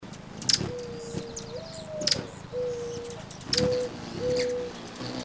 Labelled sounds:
Rivoli's Hummingbird (Eugenes fulgens)
- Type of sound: call
- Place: Portal, Arizona, United States
- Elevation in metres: 1400
- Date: 2013-04-18 06:58
- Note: Other recordings have a long rattle as an interaction call; these are more like doubled calls?